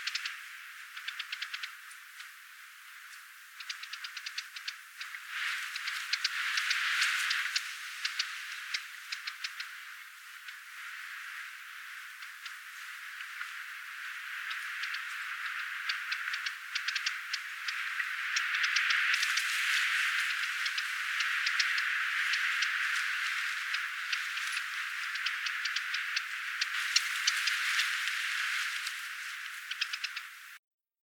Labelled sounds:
Sardinian Warbler (Curruca melanocephala)
- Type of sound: alarm call